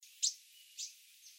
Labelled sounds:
Mrs. Gould's Sunbird (Aethopyga gouldiae)
- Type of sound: call
- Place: Doi Ang Khang, North Western Thailand, Thailand
- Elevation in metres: 1400
- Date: 2015-02-17 08:00